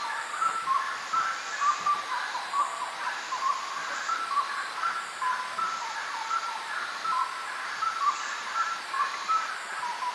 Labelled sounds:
Grey-cowled Wood Rail (Aramides cajaneus)
- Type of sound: duet